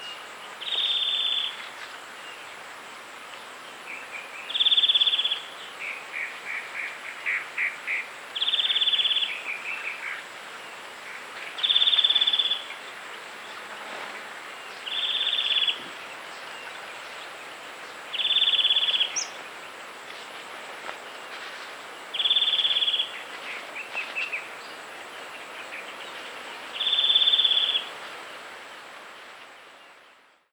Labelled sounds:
Chestnut-vented Nuthatch (Sitta nagaensis)
- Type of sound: song